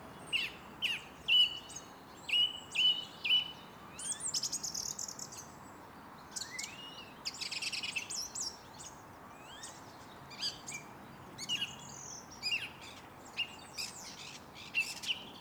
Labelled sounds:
Song Thrush (Turdus philomelos)